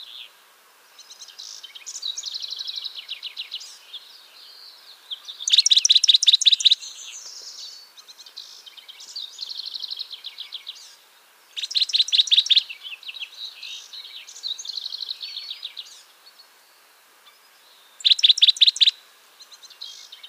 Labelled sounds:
Oak Titmouse (Baeolophus inornatus)